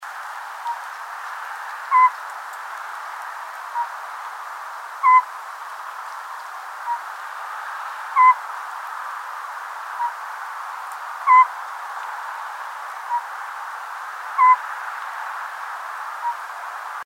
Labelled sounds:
Cyprus Scops Owl (Otus cyprius)
- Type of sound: song
- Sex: male
- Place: Skarinou, Larnaca, Cyprus
- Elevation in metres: 100
- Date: 2022-04-24 20:00